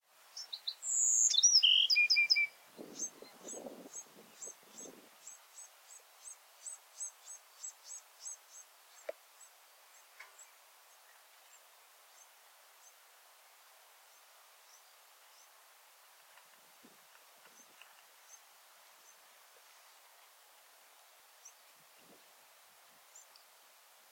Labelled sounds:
Bewick's Wren (Thryomanes bewickii)
- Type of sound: call, song
- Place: Gates Canyon, Solano County, California, United States
- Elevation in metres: 260
- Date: 2015-04-10 17:57
- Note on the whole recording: Natural intervals. Some wind filtered out, mostly with a high-pass filter. eBird checklist here